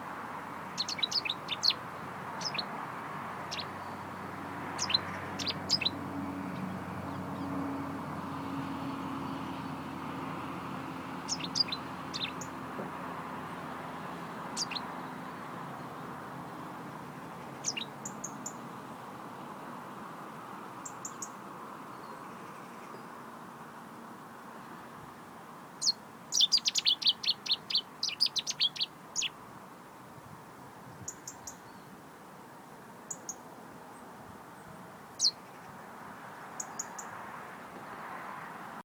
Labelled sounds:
Cetti's Warbler (Cettia cetti)
- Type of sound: song